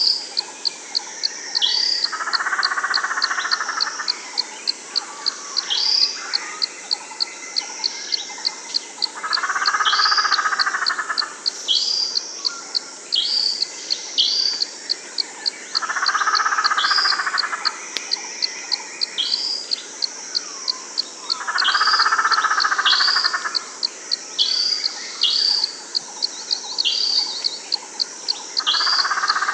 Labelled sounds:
Germain's Peacock-Pheasant (Polyplectron germaini)
- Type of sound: call